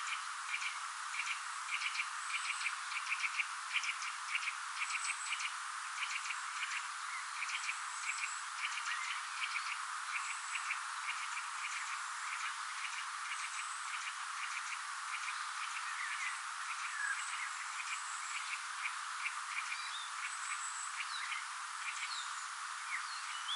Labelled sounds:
Eurasian Nuthatch (Sitta europaea)
- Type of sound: alarm call